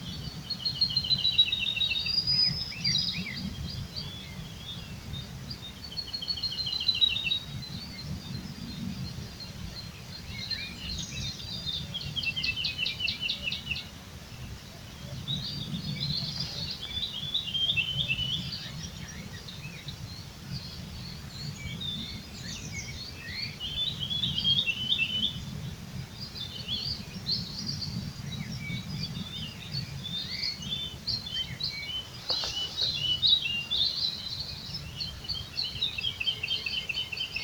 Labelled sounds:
Woodlark (Lullula arborea)
- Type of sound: song
- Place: Soto del Real - Reserva de la biosfera Cuencas altas de los ríos Manzanares, Lozoya y Guadarrama, Spain
- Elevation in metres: 900
- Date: 2019-04-15 10:56
- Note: Pequeño bosque clareado de arroyo, junto a pastos. Robles, Quejigos, Rosal silvestre, Majuelo en un día Semi-nublado a 13º. Grabación integra